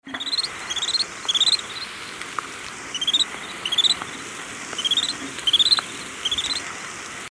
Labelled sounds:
Mouse-colored Thistletail (Asthenes griseomurina)
- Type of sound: song, alternate song
- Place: Loja: páramo of Cordillera Las Lagunillas, Ecuador
- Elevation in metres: 3375
- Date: 1992-11-07 14:30